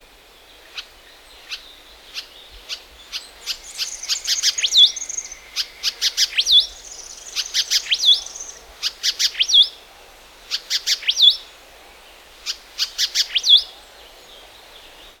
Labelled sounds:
White-eared Monarch (Carterornis leucotis)
- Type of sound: alarm call, call
- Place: Maleny, Sunshine Coast Regional, Queensland, Australia
- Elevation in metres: 420
- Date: 2017-01-02 15:00
- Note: What I assume to be an alarm call in response to my presence